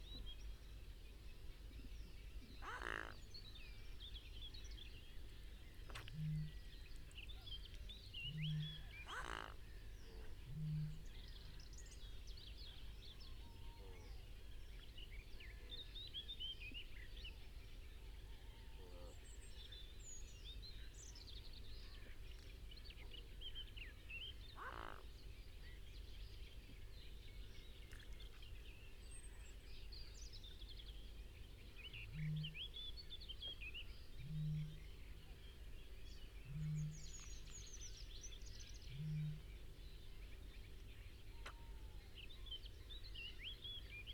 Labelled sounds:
Mute Swan (Cygnus olor)
- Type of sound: call
- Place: Mendip District, (near Westhay), Somerset, England, United Kingdom
- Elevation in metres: 0
- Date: 2010-04-29 05:04